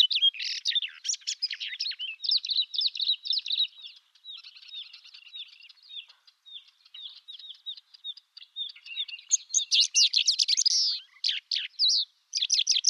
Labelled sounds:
Athi Short-toed Lark (Alaudala athensis)